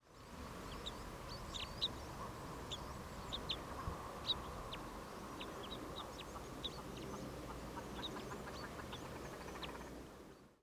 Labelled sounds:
Red Crossbill (Loxia curvirostra)
- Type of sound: flight call
- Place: Harden Quarries, Penistone, South Yorkshire, England, United Kingdom
- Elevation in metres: 400
- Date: 2023-10-02 08:37